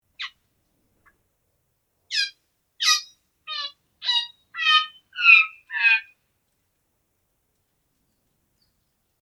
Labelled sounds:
Lesser Striped Swallow (Cecropis abyssinica)
- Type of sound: call
- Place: Caprivi, Namibia
- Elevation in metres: 950
- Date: 2015-05-25 07:00
- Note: Woodland near river and reed beds